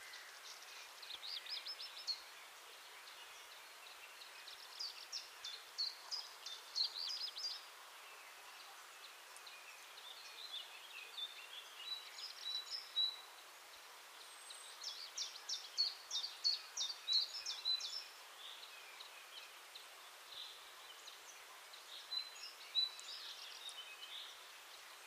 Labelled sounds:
Eurasian Blackcap (Sylvia atricapilla)
- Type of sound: call
- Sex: male
- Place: Gmina Wilków (near Zastów Karczmiski), Opole Lubelskie County, Lublin Voivodeship, Poland
- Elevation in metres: 120
- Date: 2014-04-17 08:00